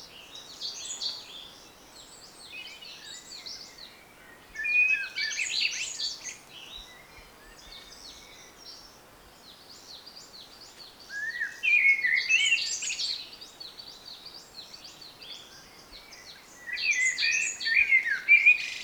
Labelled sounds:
Common Blackbird (Turdus merula)
- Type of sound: song